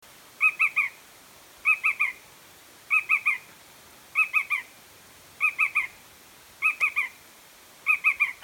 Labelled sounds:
Unicolored Tapaculo (Scytalopus unicolor)
- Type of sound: song
- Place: Wallqayuq pruwinsya, Cajamarca, Peru
- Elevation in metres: 3500
- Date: 2018-03-03 16:30